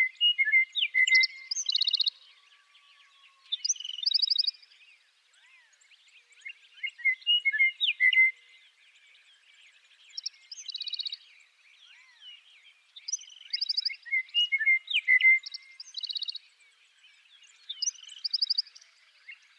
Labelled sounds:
Scott's Oriole (Icterus parisorum)
- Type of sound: dawn song